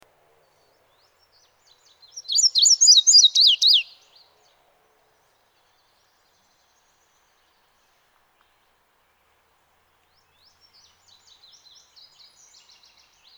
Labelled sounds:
Indigo Bunting (Passerina cyanea)
- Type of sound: song
- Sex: male
- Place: Elsen's Hill, DuPage County, Illinois, United States
- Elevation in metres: 240
- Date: 2020-05-24 14:07
- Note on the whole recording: Immature male